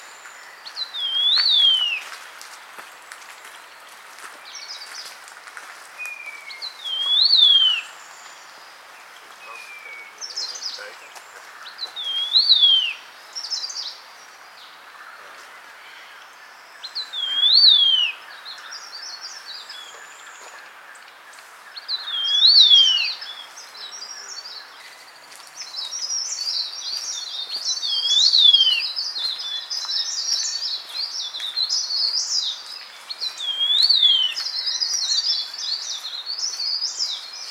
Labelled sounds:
Sunda Bush Warbler (Horornis vulcanius)
- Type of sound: song
- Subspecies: oreophilus
- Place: Mount Kinabalu power station, Sabah, Borneo, Malaysia
- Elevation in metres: 1900
- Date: 2018-02-28 08:00